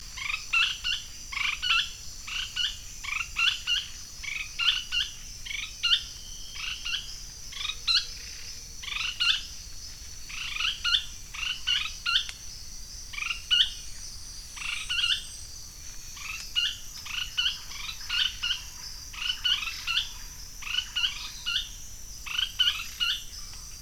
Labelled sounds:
Chestnut-throated Spinetail (Synallaxis cherriei)